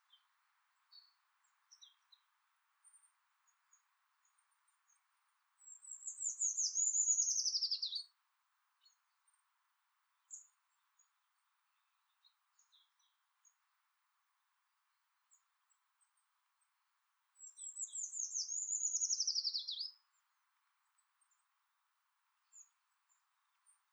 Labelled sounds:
Eurasian Treecreeper (Certhia familiaris)
- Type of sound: song